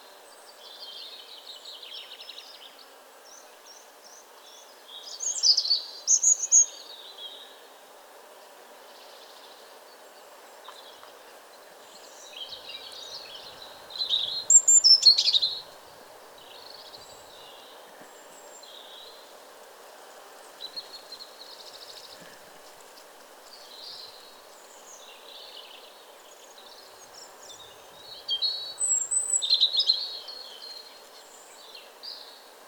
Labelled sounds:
European Robin (Erithacus rubecula)
- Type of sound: song